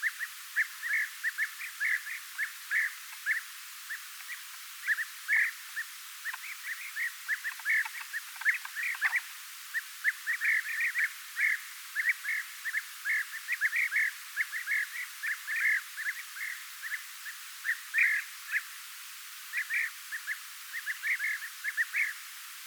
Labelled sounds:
European Bee-eater (Merops apiaster)